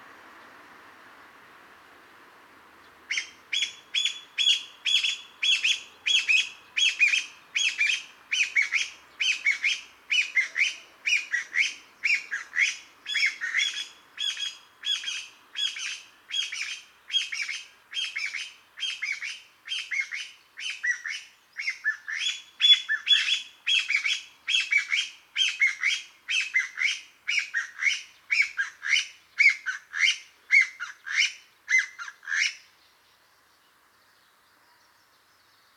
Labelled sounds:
Chinese Bamboo Partridge (Bambusicola thoracicus)